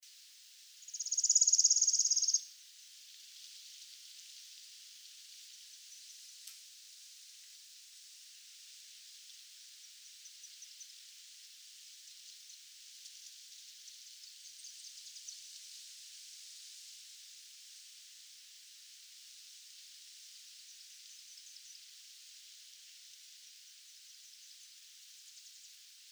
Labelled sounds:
Palm Warbler (Setophaga palmarum)
- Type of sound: song
- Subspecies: palmarum
- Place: Luyben Mainline Access Road, Liard Highway, British Columbia, Canada
- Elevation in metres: 500
- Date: 2014-06-15 13:05
- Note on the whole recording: interval shortened by one cough of 1.5 seconds at 1:46.5; 1st recording of this individual